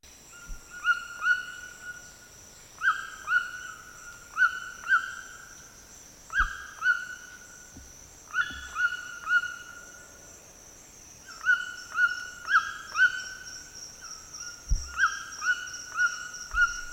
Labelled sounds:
White-throated Toucan (Ramphastos tucanus)
- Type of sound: song
- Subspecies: cuvieri
- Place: Colombia PNN Chiribiquete, Solano, Caquetá, Colombia
- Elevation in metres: 350
- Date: 2001-02-01